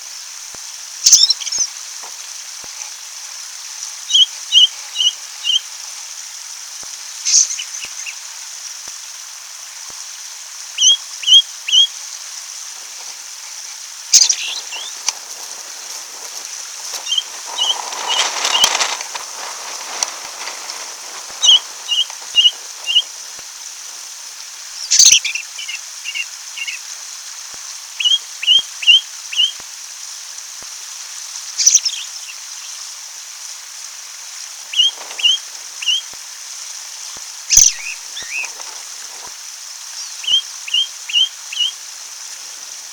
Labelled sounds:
Ring Ouzel (Turdus torquatus)
- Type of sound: song